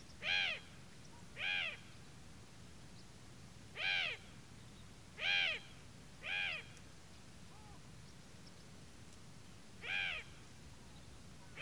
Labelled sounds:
Northern Raven (Corvus corax)
- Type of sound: call